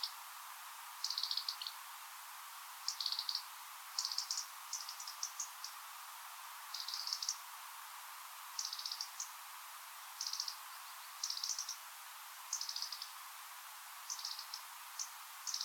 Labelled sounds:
European Robin (Erithacus rubecula)
- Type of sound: call